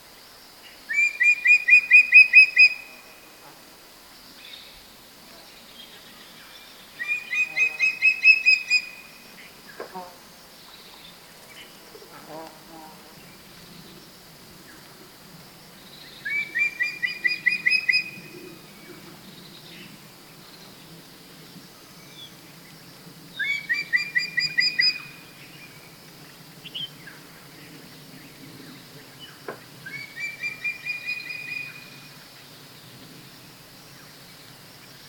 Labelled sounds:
Changeable Hawk-Eagle (Nisaetus cirrhatus)
- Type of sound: call